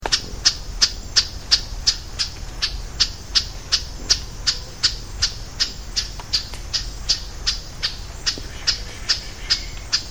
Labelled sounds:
Trilling Gnatwren (Ramphocaenus melanurus)
- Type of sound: alarm call
- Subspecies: sticturus
- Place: Flor d'Oro, Noel Kempff Mercado NP, Santa Cruz, Bolivia
- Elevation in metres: 200
- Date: 1994-03-07 18:30
- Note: Swamp trail. Along the water